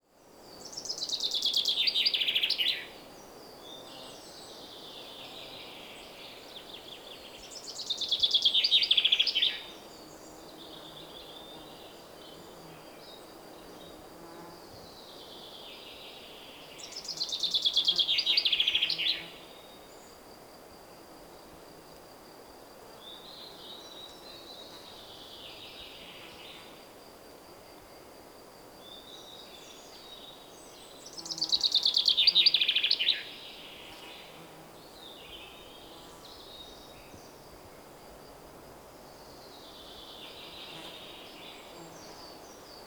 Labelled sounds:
Common Chaffinch (Fringilla coelebs)
- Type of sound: song
- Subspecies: coelebs
- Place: Termes, Lozère, Languedoc-Roussillon Midi-Pyrénées, France
- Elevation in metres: 1100
- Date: 2016-06-26 17:00
- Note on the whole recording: Same bird as XC333270